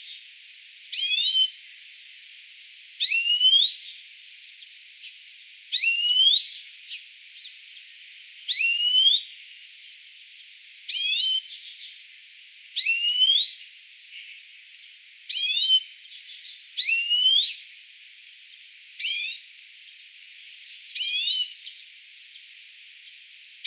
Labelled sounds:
European Greenfinch (Chloris chloris)